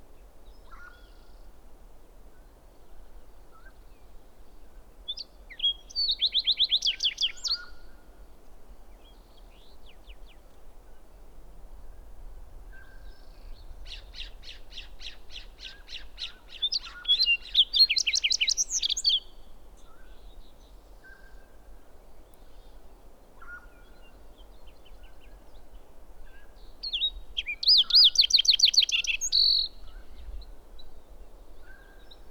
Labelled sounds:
Thick-billed Fox Sparrow (Passerella megarhyncha)
- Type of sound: song